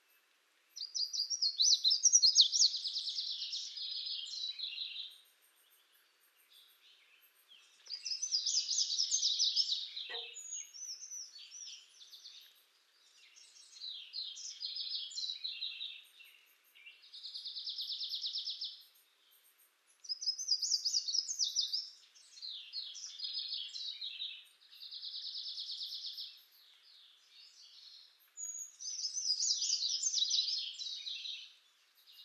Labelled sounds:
Red-faced Warbler (Cardellina rubrifrons)
- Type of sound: song